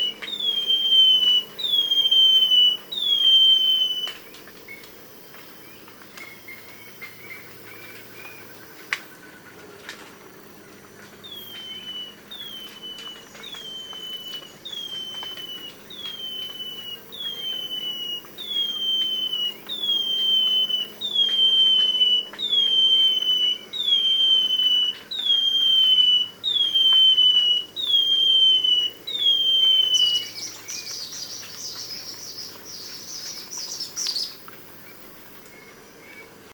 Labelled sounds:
Brown-headed Greenlet (Hylophilus brunneiceps)
- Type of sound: song